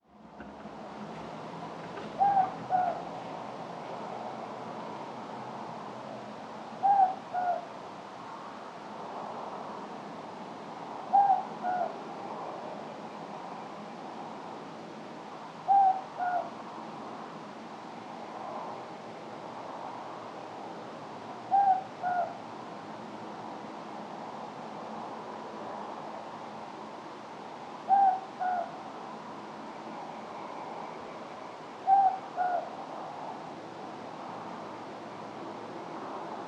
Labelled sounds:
Morepork (Ninox novaeseelandiae)
- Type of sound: song
- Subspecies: novaeseelandiae
- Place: Mount Cargill, Dunedin City, Otago, New Zealand
- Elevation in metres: 212
- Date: 2017-02-03 22:30